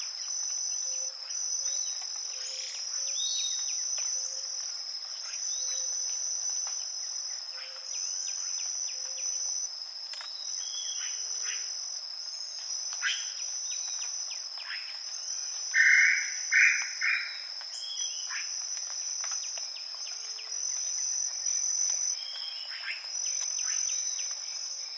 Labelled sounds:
Tataupa Tinamou (Crypturellus tataupa)
- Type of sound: song